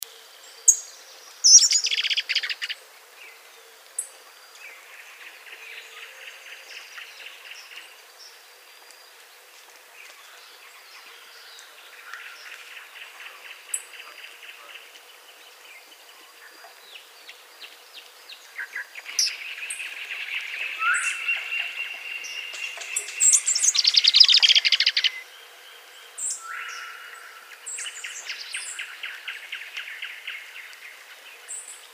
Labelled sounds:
White-headed Brushfinch (Atlapetes albiceps)
- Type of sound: call
- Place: Quebrada Frejolillo, Lambayeque, Peru
- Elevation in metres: 600
- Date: 2010-01-10 07:30
- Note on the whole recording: pair excitement calls and alarm calls